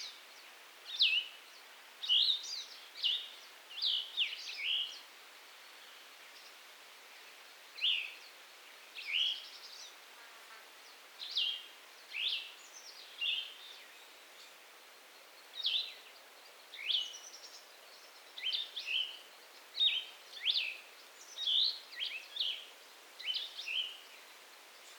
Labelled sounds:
Cassin's Vireo (Vireo cassinii)